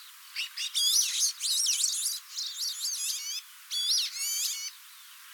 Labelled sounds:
Rock Sparrow (Petronia petronia)
- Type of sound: call
- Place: Campo de Belchite (near Belchite), Zaragoza, Aragón, Spain
- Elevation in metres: 260
- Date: 2015-04-24 06:30